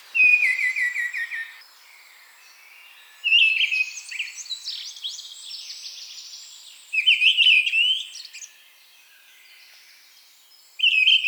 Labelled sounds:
Mistle Thrush (Turdus viscivorus)
- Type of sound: song
- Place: Hagenheimer Wald near Hofstetten, Landsberg /Lech, Oberbayern, Bayern, Germany
- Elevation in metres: 700
- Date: 2016-04-10 08:22
- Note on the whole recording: In 2008 I first heard a Mistle Thrush with „endless“ sequences of a very special düdüdü-motive, very loudly and powerful. Look at my first note in XC187615 and the following recordings from XC349567 to XC349591. In the following years soon this motive was introduced into other Mistle Thrushs songs in this wood, often not as clear as in the songs of the Mistle Thrush I heard first, and since 2012 the long düdüdü-sequences of the first years were over. In 2015 the düdüdü-motive completely seemed to be gone. But in 2016 it was back and to be heard in its old powerful loudliness in the songs of at least two Mistle Thrushs in the north and south area of the wood. If one of them still is the same individuum as in first time, I can't decide, specially because even in the first years in the course of springtime the long sequences were shortened. I put 24 recordings into xeno-canto to show the development of this extravagant motive over the time of nine seasons